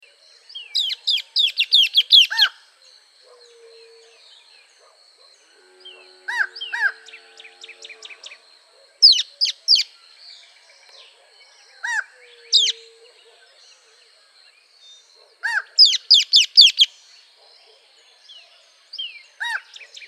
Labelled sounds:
Social Flycatcher (Myiozetetes similis)
- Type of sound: call
- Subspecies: primulus
- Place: Las Cabras, Álamos, Sonora, Mexico
- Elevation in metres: 300
- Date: 2019-07-24 06:14